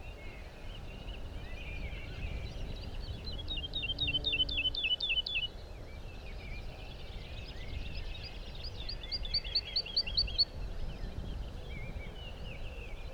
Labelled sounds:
Woodlark (Lullula arborea)
- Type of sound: song